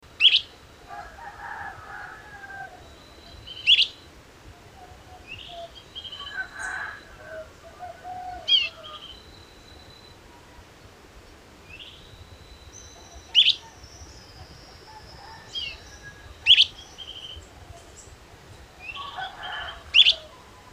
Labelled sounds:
Olive-chested Flycatcher (Myiophobus cryptoxanthus)
- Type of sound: call?
- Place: La Guatemala, along the Rio Zuñag, Tungurahua, Ecuador
- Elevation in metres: 1250
- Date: 2010-08-06 07:00